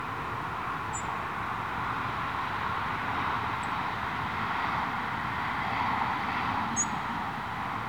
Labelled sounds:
European Robin (Erithacus rubecula)
- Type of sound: nocturnal flight call
- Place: Hachmühlen, Niedersachsen, Germany
- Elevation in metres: 110
- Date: 2021-02-24 03:12
- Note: 3 calls: Robin, Song Thrush, Robin